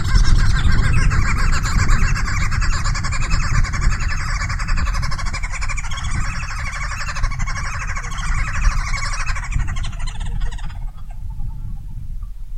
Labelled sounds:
Green Wood Hoopoe (Phoeniculus purpureus)
- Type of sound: call
- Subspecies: angolensis
- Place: Borakalalo NP, North West, South Africa
- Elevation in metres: 1000
- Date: 2016-04-26 9:45